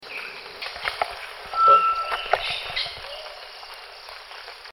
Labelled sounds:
Solitary Tinamou (Tinamus solitarius)
- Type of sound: song
- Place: Caraguatatuba, Paraibuna, São Paulo, Brazil
- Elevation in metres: 800
- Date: 2015-10-19 08:00